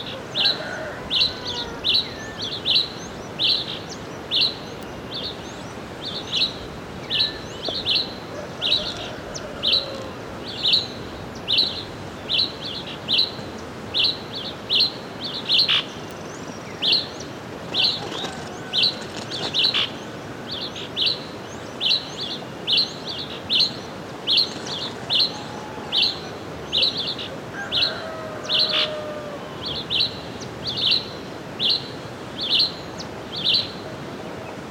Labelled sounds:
Sierran Elaenia (Elaenia pallatangae)
- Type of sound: dawn song